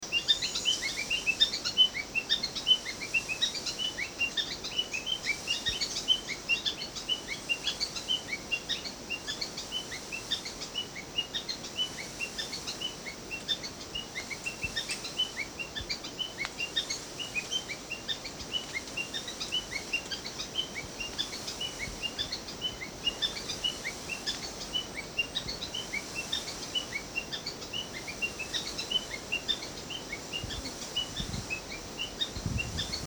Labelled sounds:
Rennell Gerygone (Gerygone citrina)
- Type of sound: song
- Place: Lavungu, Rennell Island, Solomon Islands
- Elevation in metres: 80